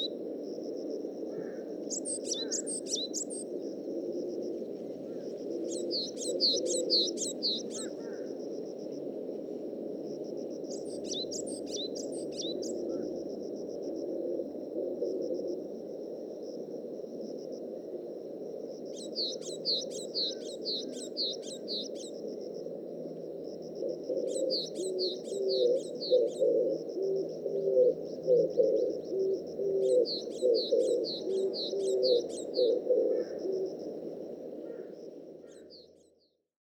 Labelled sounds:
Oriental Turtle Dove (Streptopelia orientalis)
- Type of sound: song